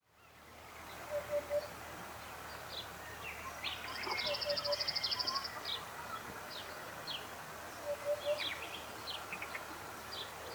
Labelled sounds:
Eurasian Hoopoe (Upupa epops)
- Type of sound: song
- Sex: male
- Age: adult
- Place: Acquapendente, Province of Viterbo, Lazio, Italy
- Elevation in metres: 400
- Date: 2023-06-13 12:30